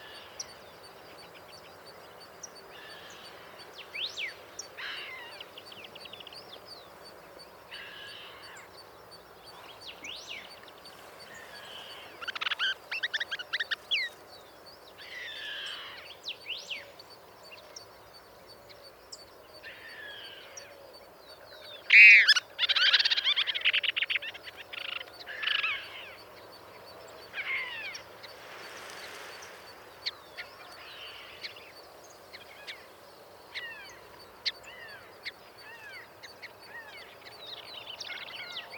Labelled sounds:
Suiriri Flycatcher (Suiriri suiriri)